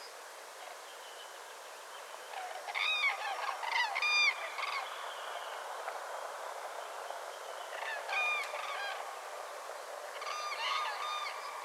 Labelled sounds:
Common Crane (Grus grus)